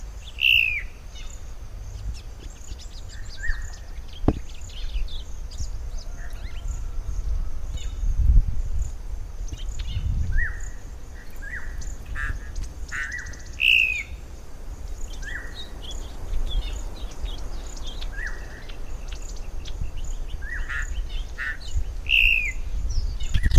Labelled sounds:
Green-backed Honeybird (Prodotiscus zambesiae)
- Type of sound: call
- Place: Lazy J Ranch, Lusaka, Zambia
- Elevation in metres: 1300
- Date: 2016-01-10 09:30